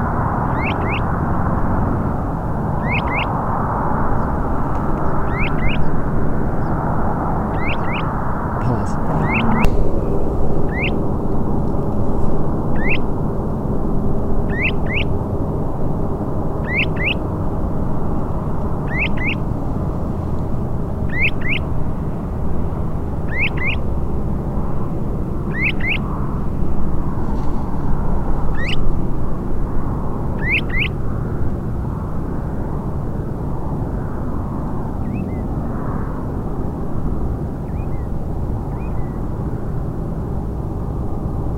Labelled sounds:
LeConte's Thrasher (Toxostoma lecontei)
- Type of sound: call